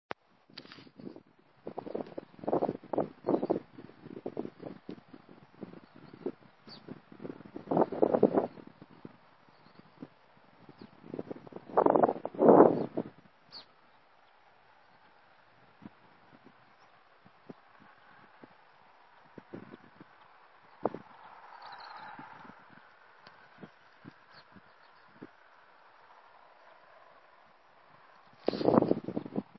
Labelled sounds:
Richard's Pipit (Anthus richardi)
- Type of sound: call
- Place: Cricqueville-en-Bessin, Calvados, Normandie, France
- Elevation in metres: 20
- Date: 2017-10-22 11:10
- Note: Three calls of RP: at 6" ; 13" and 24" . At 10", possibly a smooth call from Lapland bunting (present in the place)